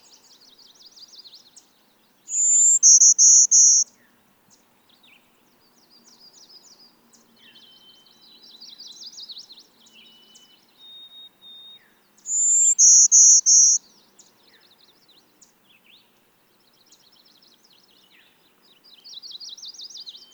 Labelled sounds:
Golden-winged Warbler (Vermivora chrysoptera)
- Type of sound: song